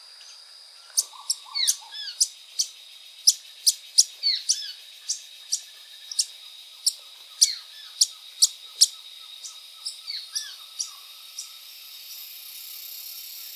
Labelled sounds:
Straight-billed Hermit (Phaethornis bourcieri)
- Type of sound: flight call
- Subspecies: bourcieri
- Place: San Jose de Payamino (near San José de Payamino), Cantón de Loreto, Orellana, Ecuador
- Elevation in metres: 340
- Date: 2023-08-31 09:30
- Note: seen very briefly